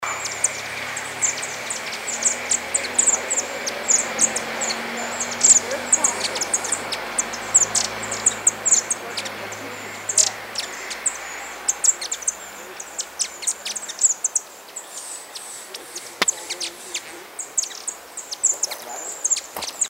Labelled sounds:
Rufous-fronted Bushtit (Aegithalos iouschistos)
- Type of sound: call
- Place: Road to Chele La, Bhutan
- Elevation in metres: 3800
- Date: 2012-11-04 11:30
- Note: A large group seen along the road below the pass moving through fir and pine forest next to the road